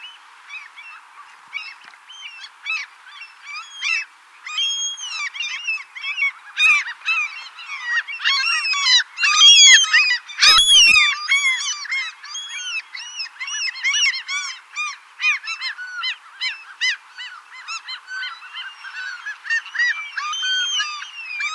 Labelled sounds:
Common Gull (Larus canus)
- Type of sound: song
- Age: adult
- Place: Selnesbukta, Tromsø, Norway
- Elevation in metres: 0
- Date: 2020-04-08 13:00
- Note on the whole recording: Mixpre3 II & Telinga MK2 . Full gain 32 bit float file and then normalized in Audition and further edit in Audicity